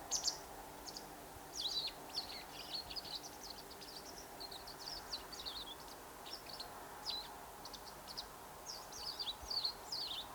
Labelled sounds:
White Wagtail (Motacilla alba)
- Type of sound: song